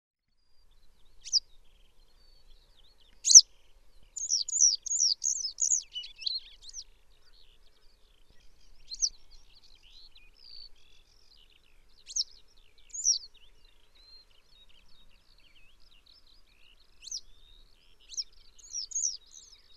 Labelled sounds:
Western Yellow Wagtail (Motacilla flava)
- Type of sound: song, subsong
- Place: Hengstdijk, Hulst, Zeeland, Netherlands
- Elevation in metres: 0
- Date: 2021-05-01 09:00